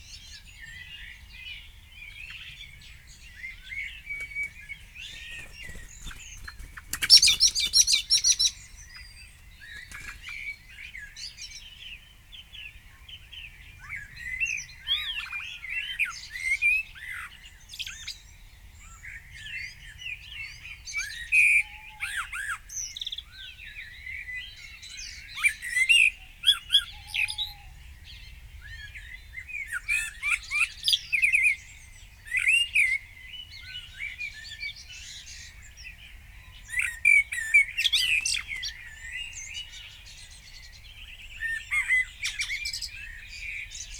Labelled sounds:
Common Blackbird (Turdus merula)
- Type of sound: song